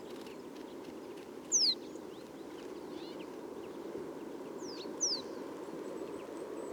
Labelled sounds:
Common Reed Bunting (Emberiza schoeniclus)
- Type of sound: call
- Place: Pape, Rucavas pagasts, Latvia
- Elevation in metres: 0
- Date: 2005-10-18 08:17